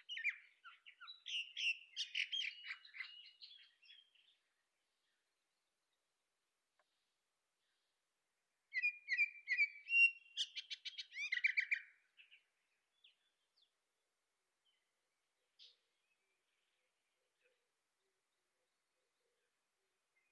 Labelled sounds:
Chinese Blackbird (Turdus mandarinus)
- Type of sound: song